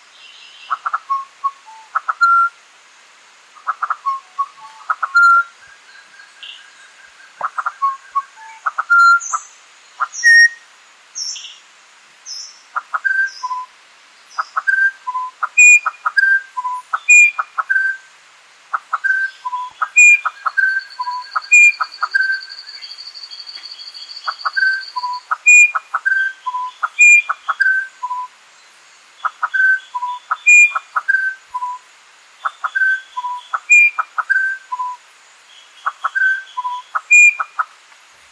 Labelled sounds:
Song Wren (Cyphorhinus phaeocephalus)
- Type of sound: song